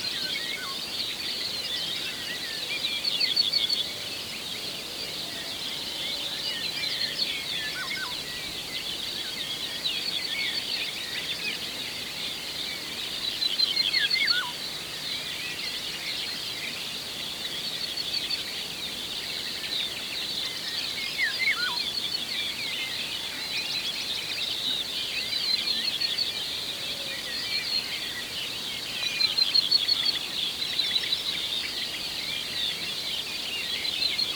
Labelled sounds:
Eurasian Golden Oriole (Oriolus oriolus)